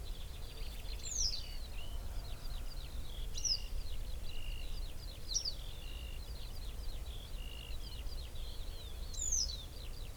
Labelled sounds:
Western Yellow Wagtail (Motacilla flava)